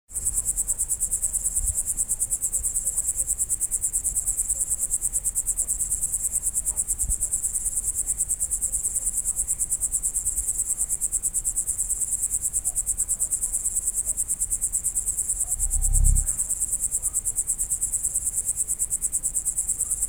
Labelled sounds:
Great Green Bush-cricket (Tettigonia viridissima)
- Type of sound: song
- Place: Gmina Dzierzgowo (near Dzierzgówek), mławski, mazowieckie, Poland
- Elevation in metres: 140
- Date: 2013-07-11 21:30